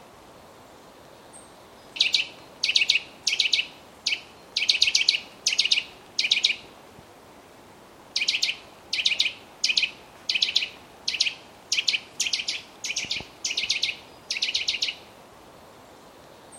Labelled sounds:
Eurasian Nuthatch (Sitta europaea)
- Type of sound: alarm call, call
- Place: Berlin, Berlin, Germany
- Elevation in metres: 70
- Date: 2008-04-25 00:00